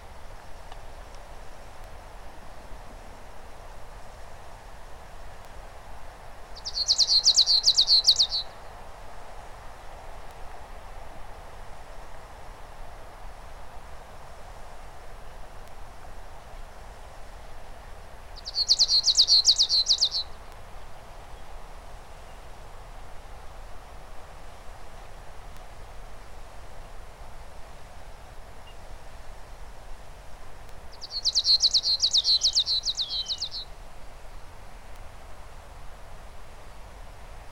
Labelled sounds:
Stripe-tailed Yellow Finch (Sicalis citrina)
- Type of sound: song